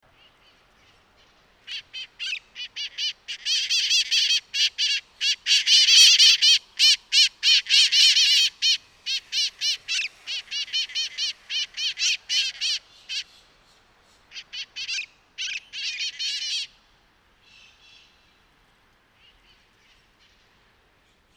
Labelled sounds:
Mitred Parakeet (Psittacara mitratus)
- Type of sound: call
- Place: Kendall, Miami-Dade Co., Florida, United States
- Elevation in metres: 5
- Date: 2012-05-18 13:00
- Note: natural vocalization; calls from a flyover pair of birds, part of a fairly well established population in the Miami area